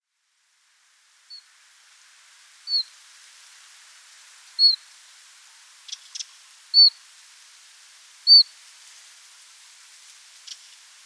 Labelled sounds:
Bluethroat (Luscinia svecica)
- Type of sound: call
- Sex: male
- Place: Træna, Nordland, Norway
- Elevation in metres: 0
- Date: 2015-05-25 07:30